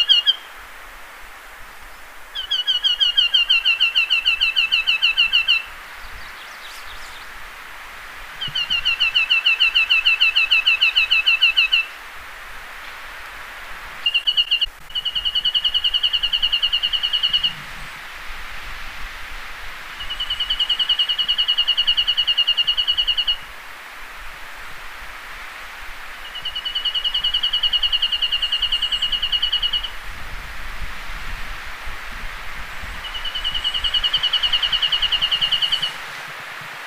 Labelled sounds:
Krüper's Nuthatch (Sitta krueperi)